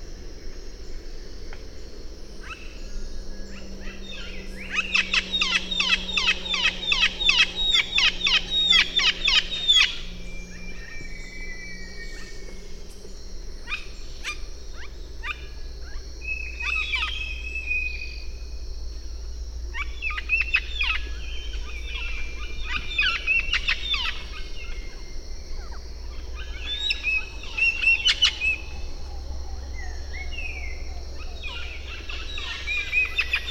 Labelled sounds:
Red-fan Parrot (Deroptyus accipitrinus)